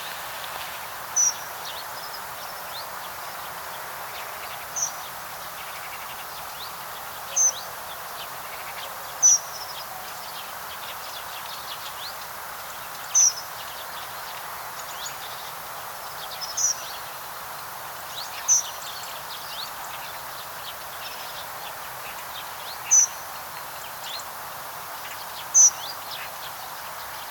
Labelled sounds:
Dunnock (Prunella modularis)
- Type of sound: alarm call, call
- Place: Mala Mlaka, City of Zagreb, Croatia
- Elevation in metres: 110
- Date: 2023-10-05 08:00